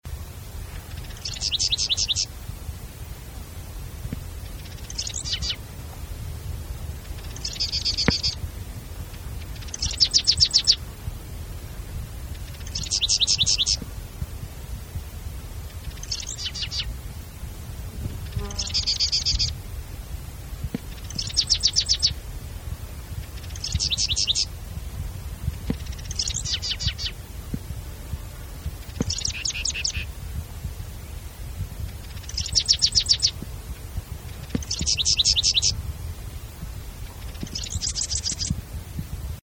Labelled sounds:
Grass Wren (Cistothorus platensis)
- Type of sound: song
- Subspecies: tucumanus
- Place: Catamarca: 7 km W Los Varela, Argentina
- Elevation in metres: 1950
- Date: 2022-11-28 09:29
- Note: Dry hillside with tall grass tussocks and Baccharis shrubbery